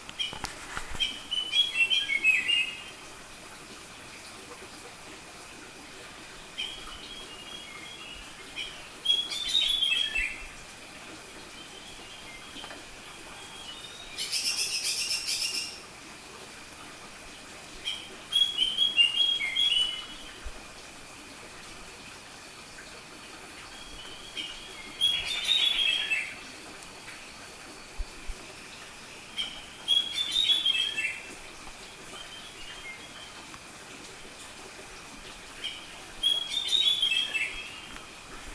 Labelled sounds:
Visayan Bulbul (Hypsipetes guimarasensis)
- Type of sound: song
- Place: Sibaliw Research Station Panay, Philippines
- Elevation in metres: 800
- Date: 2017-03-14 06:30